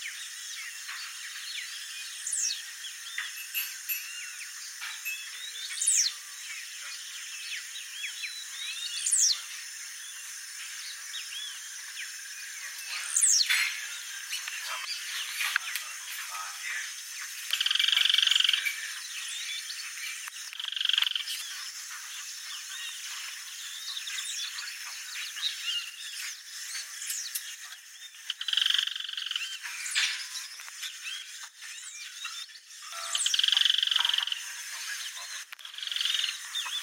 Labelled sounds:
Yellow-chinned Spinetail (Certhiaxis cinnamomeus)
- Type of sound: song